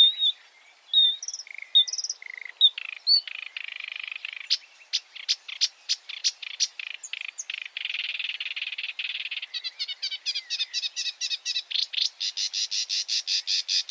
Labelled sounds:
Marsh Warbler (Acrocephalus palustris)
- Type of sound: song